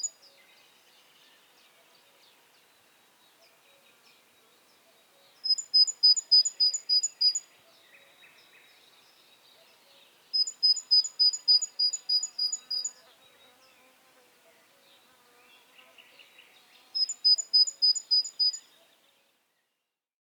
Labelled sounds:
Great Tit (Parus major)
- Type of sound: song